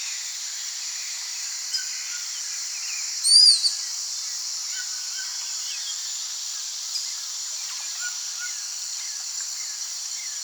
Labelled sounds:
Double-toothed Kite (Harpagus bidentatus)
- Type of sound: song